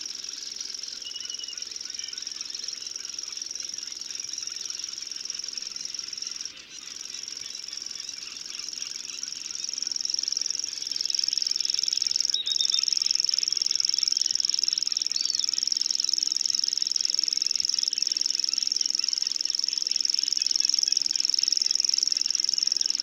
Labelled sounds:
Common Grasshopper Warbler (Locustella naevia)
- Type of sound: song